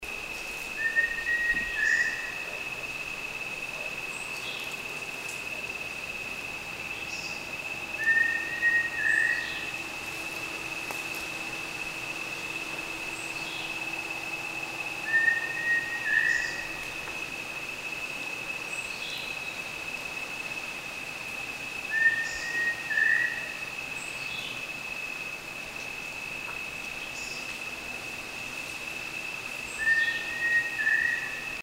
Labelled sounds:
Pheasant Cuckoo (Dromococcyx phasianellus)
- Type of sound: song
- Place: Tikal National Park, Peten, Guatemala
- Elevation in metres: 240
- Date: 2013-03-10 15:00
- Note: Distant bird in primary forest at the edge of the lost world complex